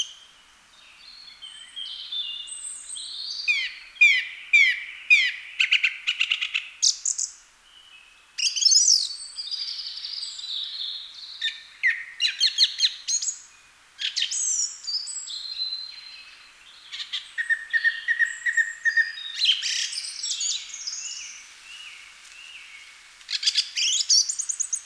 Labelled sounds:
Song Thrush (Turdus philomelos)
- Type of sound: song